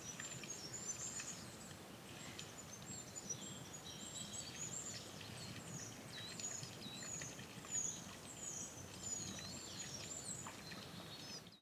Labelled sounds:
Goldcrest (Regulus regulus)
- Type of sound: song